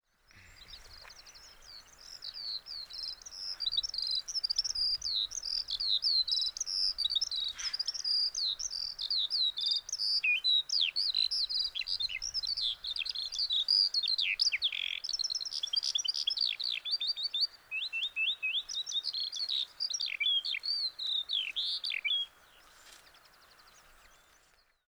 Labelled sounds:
Eurasian Skylark (Alauda arvensis)
- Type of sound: song
- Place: St Davids, Pembrokeshire, Wales, United Kingdom
- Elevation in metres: 0
- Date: 2022-06-15 05:38